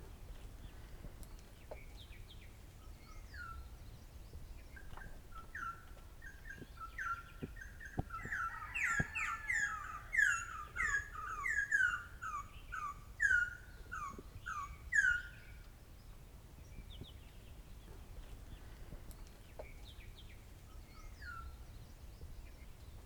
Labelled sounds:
Venezuelan Troupial (Icterus icterus)
- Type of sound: song
- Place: ECHO Conservation Center, Dos Pos, Bonaire, Netherlands
- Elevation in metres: 0
- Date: 2021-08-02 11:40